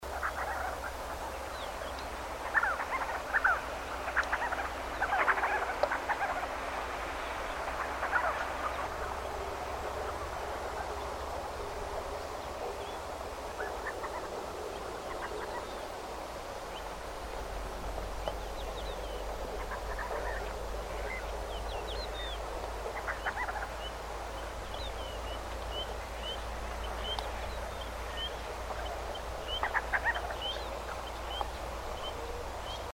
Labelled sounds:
Crowned Sandgrouse (Pterocles coronatus)
- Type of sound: flight call
- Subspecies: coronatus
- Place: Tata, Guelmim-Es Semara, Morocco
- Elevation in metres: 500
- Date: 2016-04-24 08:30
- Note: small group flying by of the 171 crowned sandgrouse seen that morning (next to 404 spotted)